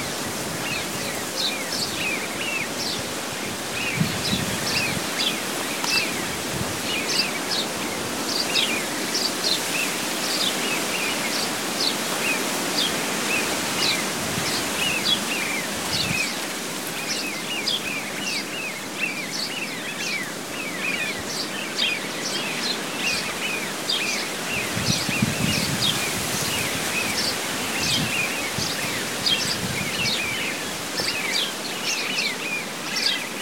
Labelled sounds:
Grey Hypocolius (Hypocolius ampelinus)
- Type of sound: call